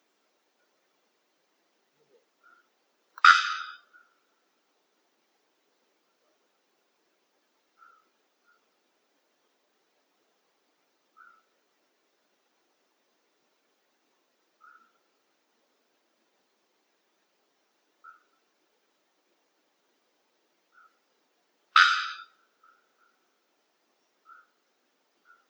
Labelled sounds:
Bearded Bellbird (Procnias averano)
- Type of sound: song
- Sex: male
- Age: adult
- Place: Blanchisseuse, Tunapuna/Piarco Regional Corporation, Trinidad & Tobago
- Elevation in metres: 360
- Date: 2023-12-11 10:00